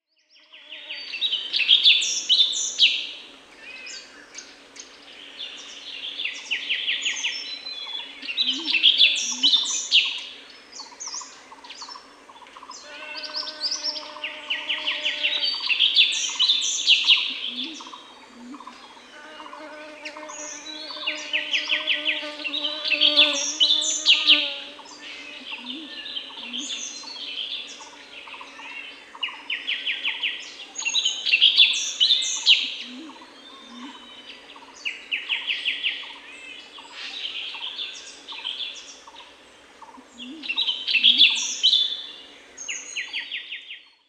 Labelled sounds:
Orange-bellied Leafbird (Chloropsis hardwickii)
- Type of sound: song
- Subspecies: hardwickii
- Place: Doi Pha Hom Pok, Thailand
- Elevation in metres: 1200
- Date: 2016-03-05 08:30